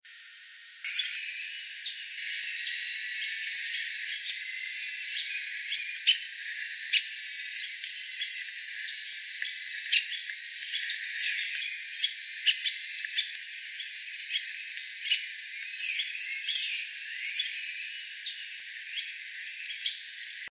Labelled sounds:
Silver-beaked Tanager (Ramphocelus carbo)
- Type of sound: call
- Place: Águas da Prata, SP, Brazil
- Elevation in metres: 900
- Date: 2010-02-05 08:20